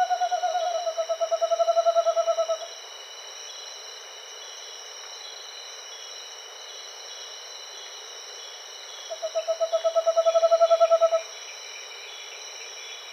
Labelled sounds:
Black-capped Screech Owl (Megascops atricapilla)
- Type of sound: song